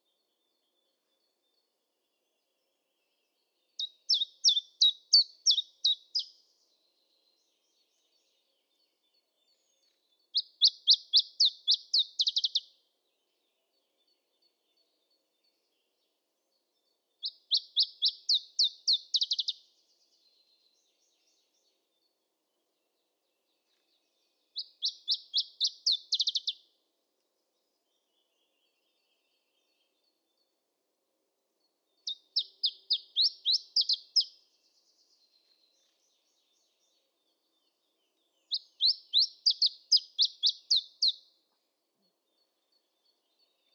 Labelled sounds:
Iberian Chiffchaff (Phylloscopus ibericus)